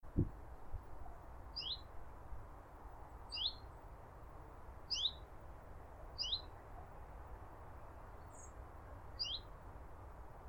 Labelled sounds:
Common Chiffchaff (Phylloscopus collybita)
- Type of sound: call
- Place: Geel, Antwerpen, Vlaanderen, Belgium
- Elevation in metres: 20
- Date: 2016-12-26 12:05